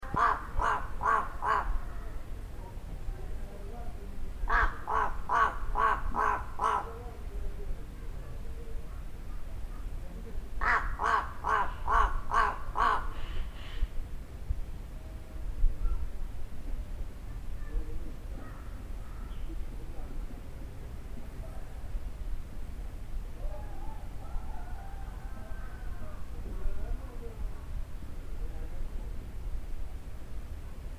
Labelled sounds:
Large-billed Crow (Corvus macrorhynchos)
- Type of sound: call
- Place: Sarahan, Shimla, Himachal Pradesh, India
- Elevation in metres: 2200
- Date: 2012-12-28 11:00